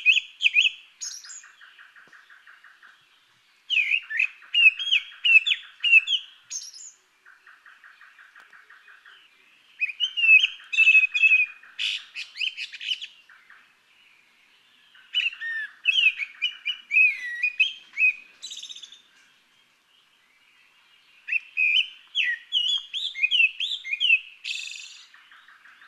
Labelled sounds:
Grey-winged Blackbird (Turdus boulboul)
- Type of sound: song